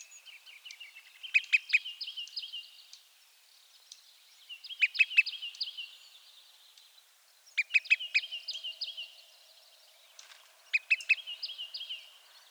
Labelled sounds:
Olive-sided Flycatcher (Contopus cooperi)